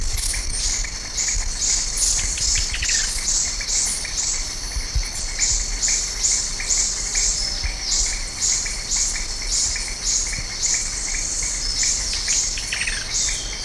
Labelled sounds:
Ruddy Tody-Flycatcher (Poecilotriccus russatus)
- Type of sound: song
- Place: Upper escalera, Bolivar, Venezuela
- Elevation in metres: 1000
- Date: 1994-10-22 05:40
- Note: ID certainty 100%. (Archiv. tape 13 side B track 27 seq. A)